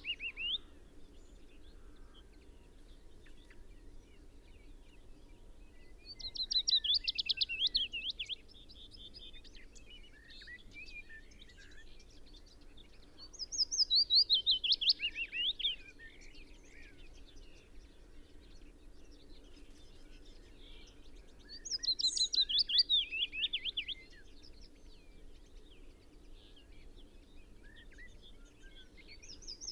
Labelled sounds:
Willow Warbler (Phylloscopus trochilus)
- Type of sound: song